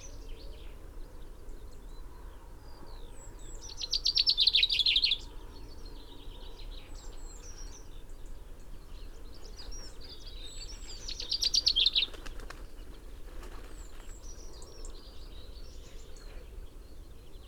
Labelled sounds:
Common Chaffinch (Fringilla coelebs)